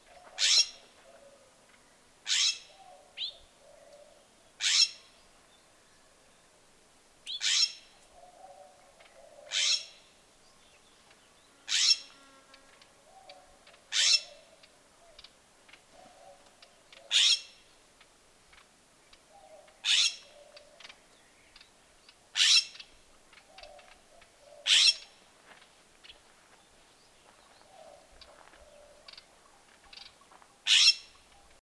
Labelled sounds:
California Scrub Jay (Aphelocoma californica)
- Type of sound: call